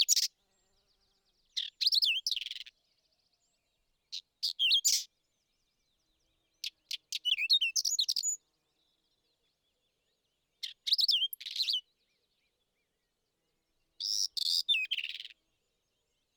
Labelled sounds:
Whinchat (Saxicola rubetra)